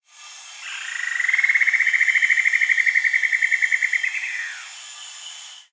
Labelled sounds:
Cinnamon-throated Woodcreeper (Dendrexetastes rufigula)
- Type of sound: song
- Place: Pantiacolla Lodge, Madre de Dios, Peru
- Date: 2009-07-29 06:00
- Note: ID certainty 100%. (Archiv. tape 546 side A track 39 seq. A)